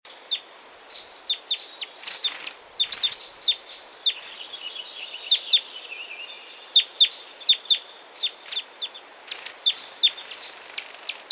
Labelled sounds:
Red Crossbill (Loxia curvirostra)
- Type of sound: call
- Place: Mt Pinos, Ventura County, California, United States
- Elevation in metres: 2700
- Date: 2015-05-05 04:50
- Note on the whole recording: Identified as probably Type 2 based on location and comparison with other recordings. Very similar to e.g. XC254482